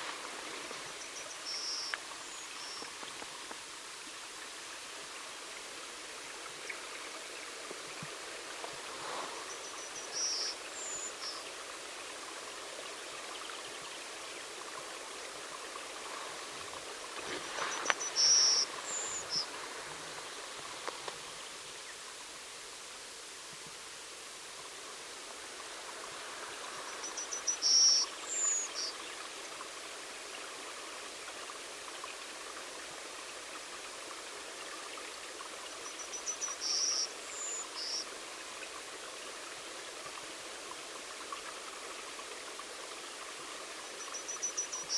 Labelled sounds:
Yellowhammer (Emberiza citrinella)
- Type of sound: song